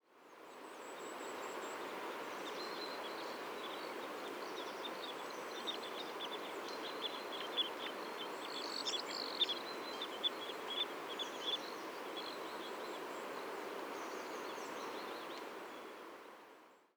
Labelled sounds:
Parrot Crossbill (Loxia pytyopsittacus)
- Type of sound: call, flight call
- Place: Hällögern; Västerbotten, Sweden
- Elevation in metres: 0
- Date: 2023-09-22 08:30
- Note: Flock migrating overhead